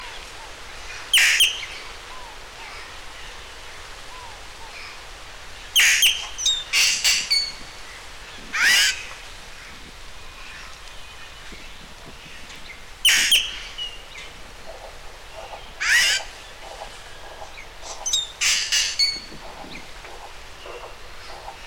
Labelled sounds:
Mexican Cacique (Cassiculus melanicterus)
- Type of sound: call
- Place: Zipolite, Oaxaca, Mexico
- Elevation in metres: 0
- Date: 2001-03-14 18:00
- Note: ID certainty 100%. (Archiv. tape 122 side B track 49 seq. A)